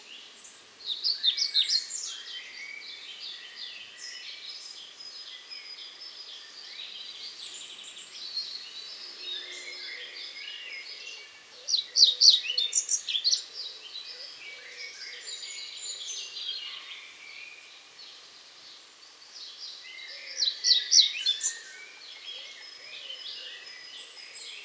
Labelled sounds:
European Pied Flycatcher (Ficedula hypoleuca)
- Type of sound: song